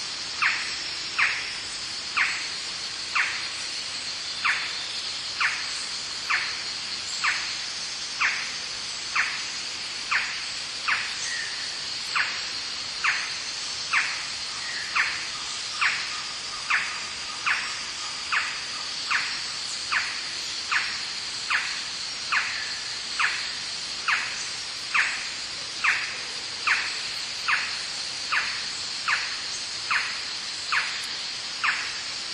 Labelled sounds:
Barred Forest Falcon (Micrastur ruficollis)
- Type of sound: call